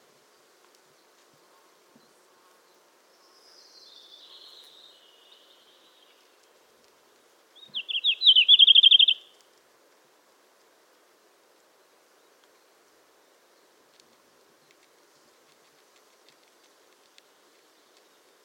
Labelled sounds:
Red-flanked Bluetail (Tarsiger cyanurus)
- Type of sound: song